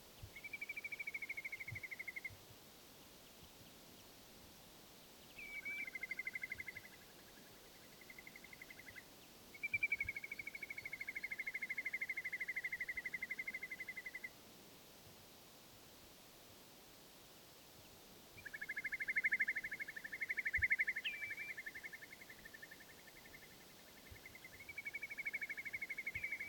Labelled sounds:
Eurasian Whimbrel (Numenius phaeopus)
- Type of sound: call
- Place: Kroppbäckkölen, Vedungsfjällen, Härjedalen, Sweden
- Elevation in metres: 900
- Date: 2019-06-19 06:42